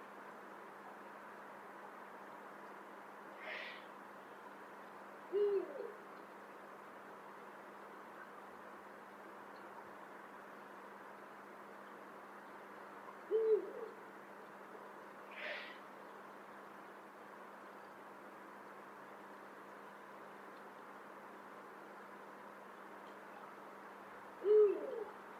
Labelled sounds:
Eurasian Eagle-Owl (Bubo bubo)